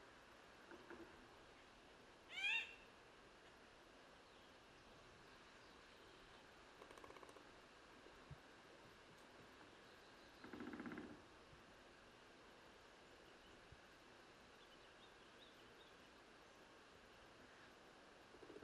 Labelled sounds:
Acorn Woodpecker (Melanerpes formicivorus)